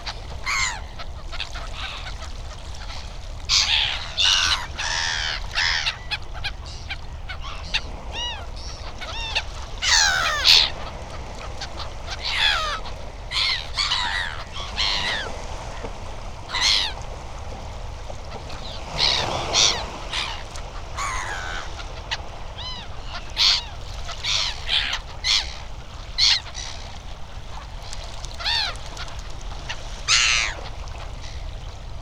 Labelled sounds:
Black-headed Gull (Chroicocephalus ridibundus)
- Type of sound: Different vocalizations